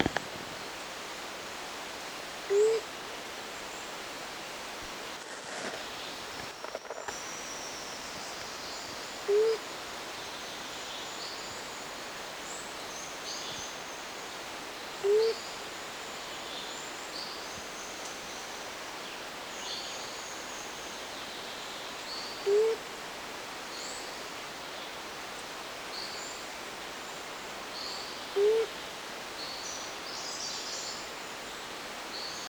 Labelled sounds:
Scaly Ground Roller (Geobiastes squamiger)
- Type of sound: song